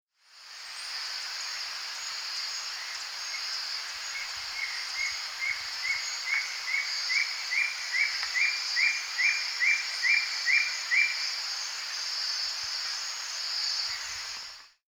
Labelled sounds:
Rufous-capped Nunlet (Nonnula ruficapilla)